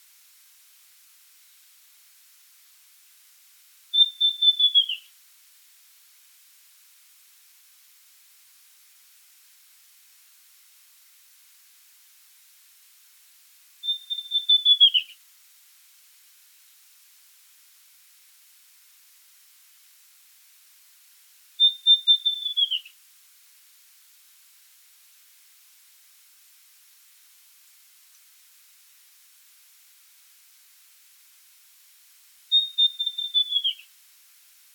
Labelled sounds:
Southern Chestnut-tailed Antbird (Sciaphylax hemimelaena)
- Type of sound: song